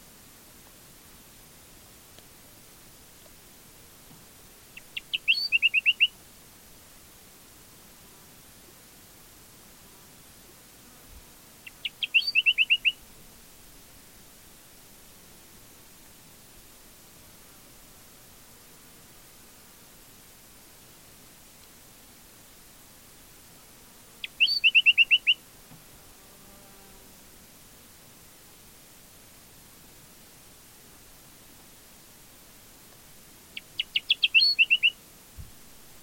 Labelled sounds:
Layard's Warbler (Curruca layardi)
- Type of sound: call